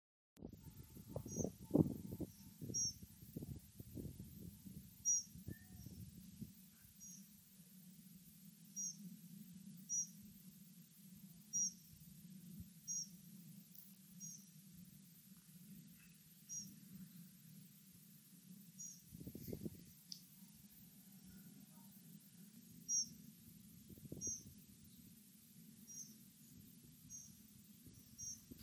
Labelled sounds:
Dunnock (Prunella modularis)
- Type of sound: call
- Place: Pinheiro (near Oliveira de Frades), Oliveira de Frades, Viseu, Portugal
- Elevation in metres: 440
- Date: 2020-08-10 17:00